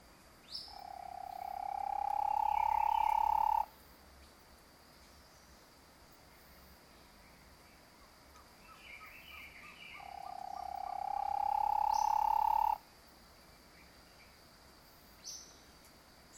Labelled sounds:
White-breasted Tapaculo (Eleoscytalopus indigoticus)
- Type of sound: song
- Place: Above Blumenau, Santa Catarina, Brazil
- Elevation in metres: 420
- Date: 2012-01-29 7:41
- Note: After playback. Distance to mic. 2m. Watched singing 0.9m off ground facing out of small knot in live tree trunk